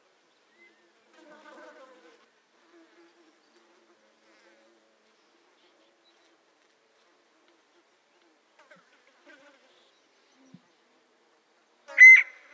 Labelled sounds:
Scaled Quail (Callipepla squamata)